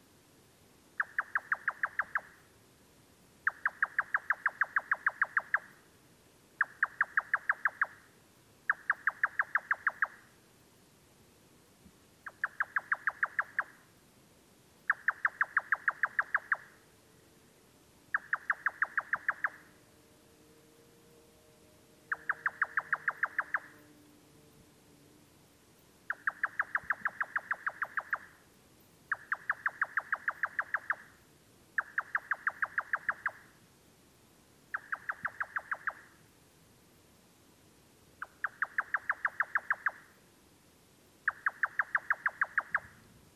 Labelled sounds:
Grey Nightjar (Caprimulgus jotaka)
- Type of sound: song